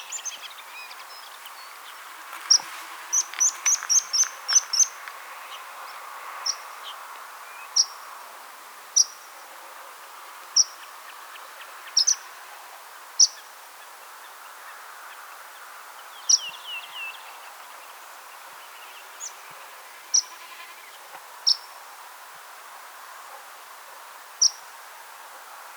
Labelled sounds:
Meadow Pipit (Anthus pratensis)